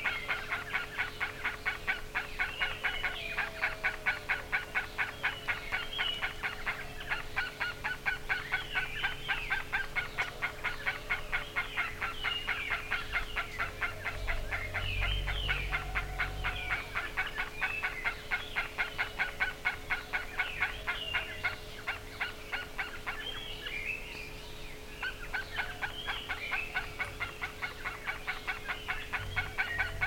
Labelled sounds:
Andean Guan (Penelope montagnii)
- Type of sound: call